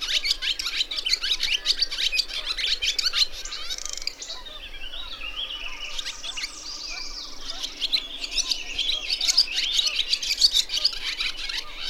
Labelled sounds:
Barn Swallow (Hirundo rustica)
- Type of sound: song